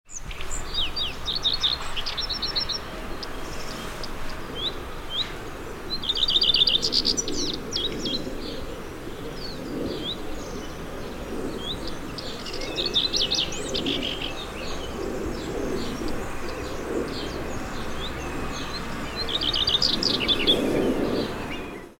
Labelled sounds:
Common Redstart (Phoenicurus phoenicurus)
- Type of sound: song
- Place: Delta de la Dranse, Haute-Savoie, France
- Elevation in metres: 380
- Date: 2013-05-02